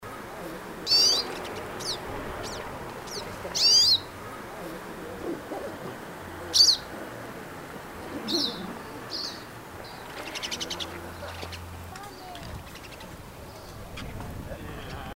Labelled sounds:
Pine Siskin (Spinus pinus)
- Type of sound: call, song
- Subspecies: pinus
- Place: Clingman's Dome, Great Smoky Mountains National Park, North Carolina, United States
- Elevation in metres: 2000
- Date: 2013-05-25 11:00
- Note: Several birds seen here moving about the Fraser Firs and stunted brush